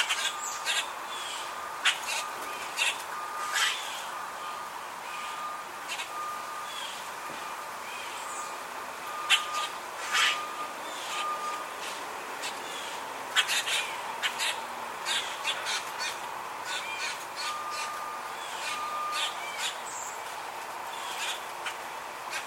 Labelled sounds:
Common Grackle (Quiscalus quiscula)
- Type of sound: flight call